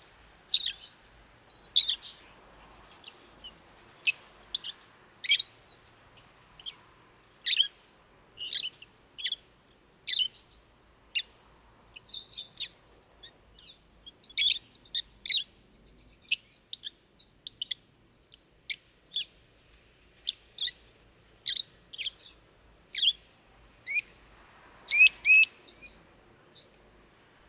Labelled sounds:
Rosy-faced Lovebird (Agapornis roseicollis)
- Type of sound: call